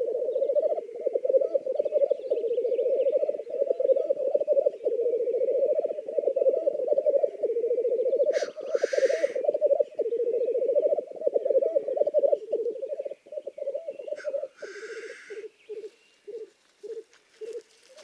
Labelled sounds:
Black Grouse (Lyrurus tetrix)